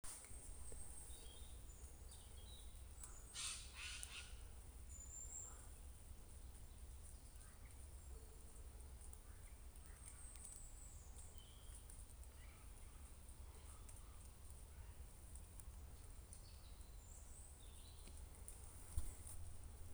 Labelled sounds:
Eurasian Jay (Garrulus glandarius)
- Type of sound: call
- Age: adult
- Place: Gironès (near Cervià de Ter), Girona, Catalonia, Spain
- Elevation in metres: 60
- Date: 2024-03-27 09:01